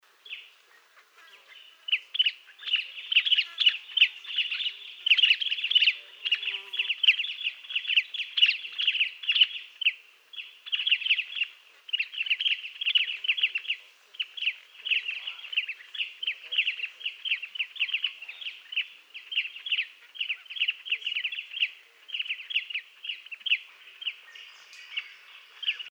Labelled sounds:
Grey Silky-flycatcher (Ptiliogonys cinereus)
- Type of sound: call
- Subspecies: otofuscus
- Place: Arroyo La Aduana, Álamos, Sonora, Mexico
- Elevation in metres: 600
- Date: 2016-03-20 10:34
- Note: wintering flock in fruiting figs